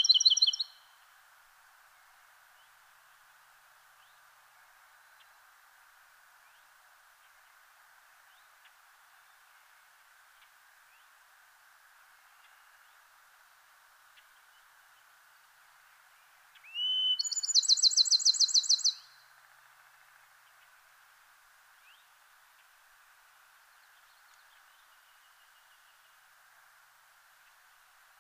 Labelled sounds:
Bachman's Sparrow (Peucaea aestivalis)
- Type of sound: song